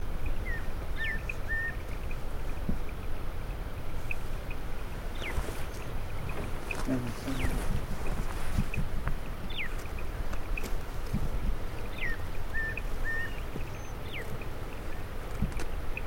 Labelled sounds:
Tawny Antpitta (Grallaria quitensis)
- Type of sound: call, song
- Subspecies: quitensis
- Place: Cerro de Arcos (Hillstar site), Manu, Saraguro, Loja, Ecuador
- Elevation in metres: 3600
- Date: 2020-01-26 07:39
- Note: Bird singing and a bird calling